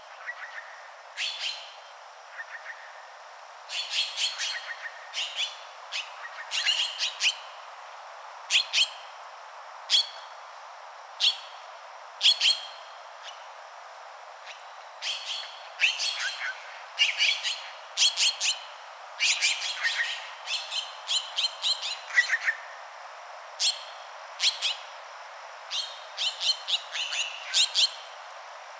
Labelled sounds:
Unicolored Jay (Aphelocoma unicolor)
- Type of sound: call
- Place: Lagos de Montebello, Chiapas, Mexico
- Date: 2006-01-07 10:30